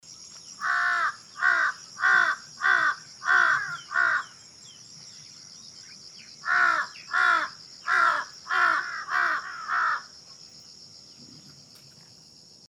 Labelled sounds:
Large-billed Crow (Corvus macrorhynchos)
- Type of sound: call
- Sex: male
- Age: adult
- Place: Maipo, Hong Kong, China
- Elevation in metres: 0
- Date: 2017-06-24 06:57